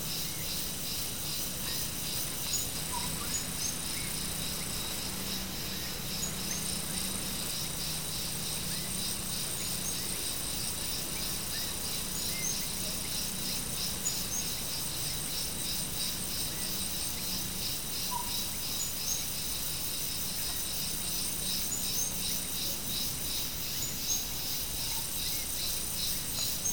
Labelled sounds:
Malayan Partridge (Arborophila campbelli)
- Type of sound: call